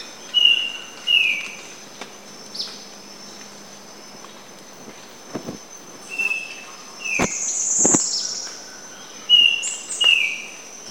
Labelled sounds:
Chestnut-backed Antbird (Poliocrania exsul)
- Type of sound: song
- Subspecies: maculifer
- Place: Milpe Garden, Ecuador
- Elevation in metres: 400
- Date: 2017-11-01 08:00